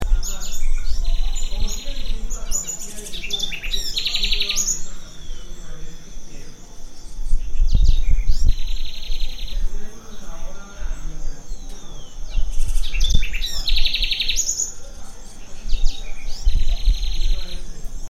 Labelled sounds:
House Wren (Troglodytes aedon)
- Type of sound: song
- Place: Ebéjico, Antioquia, Colombia
- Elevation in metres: 1100
- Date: 2017-06-30 09:30
- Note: I observed a pair on the vegetation around the trail. Recording distance was probably 6 meters